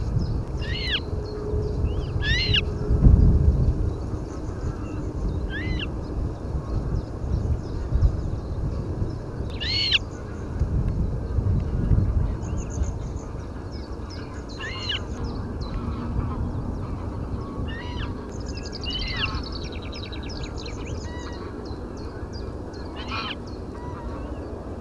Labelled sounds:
Western Marsh Harrier (Circus aeruginosus)
- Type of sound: call
- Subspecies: aeruginosus
- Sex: female
- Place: Lexmond, Vijfheerenlanden, Utrecht, Netherlands
- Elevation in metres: 0
- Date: 2022-03-27 11:15